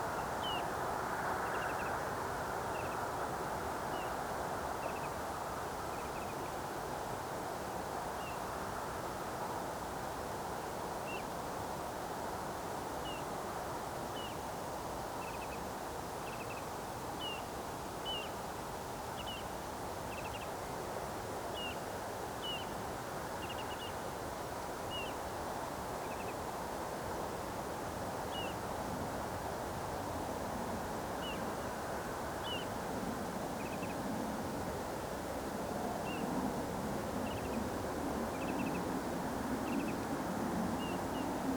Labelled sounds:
Ruddy Turnstone (Arenaria interpres)
- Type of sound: flight call
- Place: Forêt de Sénart (near Montgeron), Essonne, Île-de-France, France
- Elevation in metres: 90
- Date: 2018-08-15 05:30
- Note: A bird in flying above forest of Sénart at 5h43, in active night migration flight. Far from the sea !!